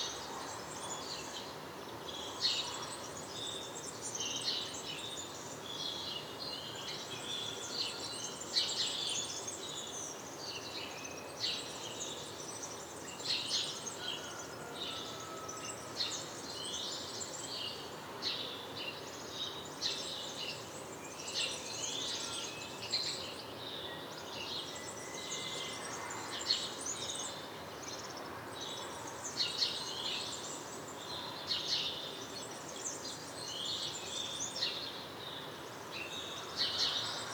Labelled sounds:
European Serin (Serinus serinus)
- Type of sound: song